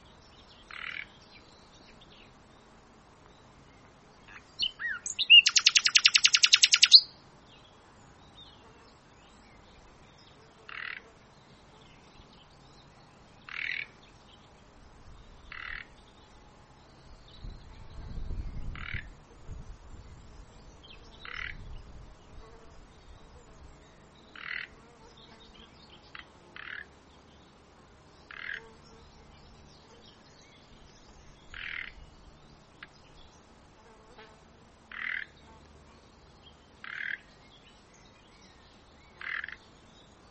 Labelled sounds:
Common Nightingale (Luscinia megarhynchos)
- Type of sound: song